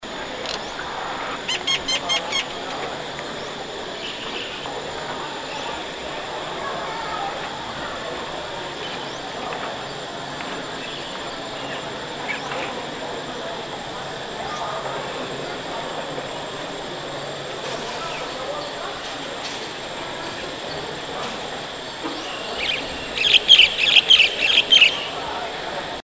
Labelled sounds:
Great Myna (Acridotheres grandis)
- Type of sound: song
- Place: Angkor Wat, Siem Reap, Cambodia
- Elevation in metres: 40
- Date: 2013-05-05 09:00
- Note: Bird singing from one of the towers at the temple